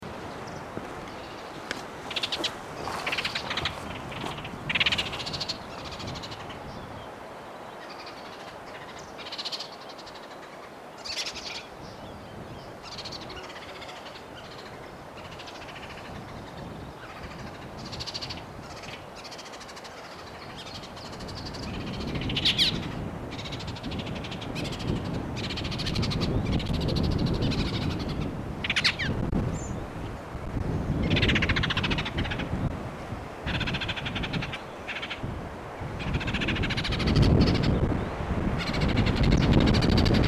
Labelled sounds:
Austral Blackbird (Curaeus curaeus)
- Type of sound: call
- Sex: female, male
- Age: adult
- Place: PN Tierra del Fuego, Tierra del Fuego, Argentina
- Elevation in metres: 20
- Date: 2020-01-16 10:30